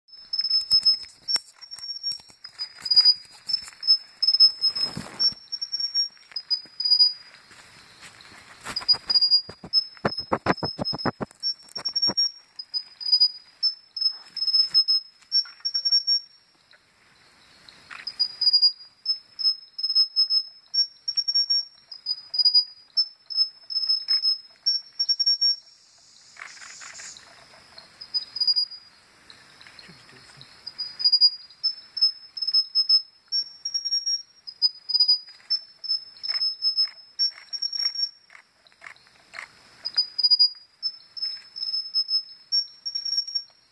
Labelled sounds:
Spotted Elachura (Elachura formosa)
- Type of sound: song
- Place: South Sikkim, Sikkim, India
- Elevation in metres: 1600
- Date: 2017-05-28 08:34
- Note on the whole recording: Was the recording modified significantly? No. Habitat: Dense bushes and skulking below road level inside the valley Behavior: Skulking and fidgety while it was raining considerably. Plumage: Normal Sex: Not known